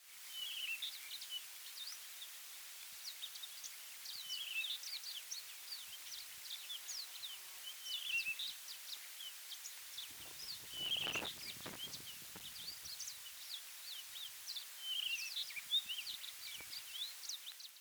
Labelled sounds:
Black Scrub Robin (Cercotrichas podobe)
- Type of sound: song
- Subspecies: podobe
- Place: Réserve de faune de Ndiael, Saint-Louis, Senegal
- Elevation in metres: 10
- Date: 2014-05-10 11:00